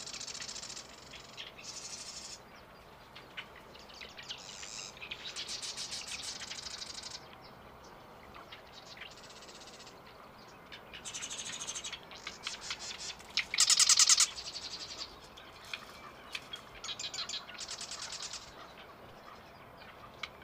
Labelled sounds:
Marsh Wren (Cistothorus palustris)